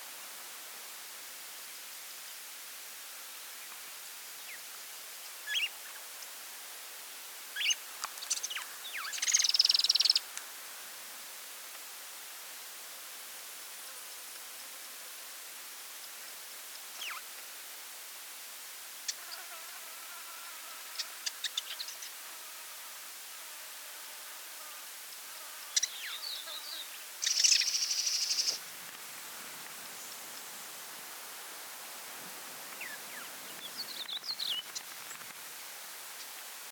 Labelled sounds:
Dusky Sunbird (Cinnyris fuscus)